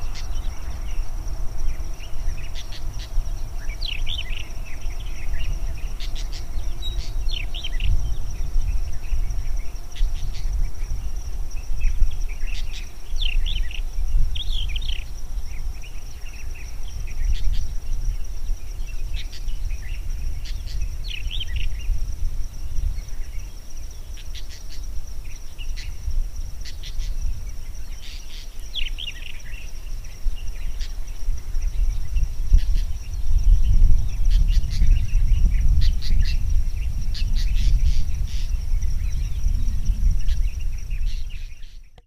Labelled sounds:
Red-tailed Wheatear (Oenanthe chrysopygia)